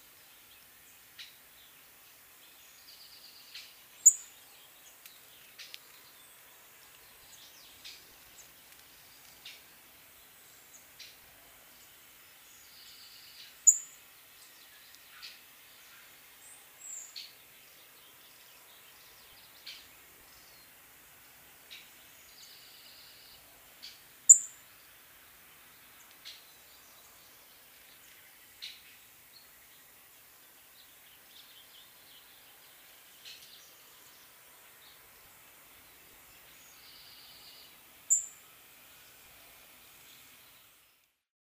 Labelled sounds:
Pacific-slope Flycatcher (Empidonax difficilis)
- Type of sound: call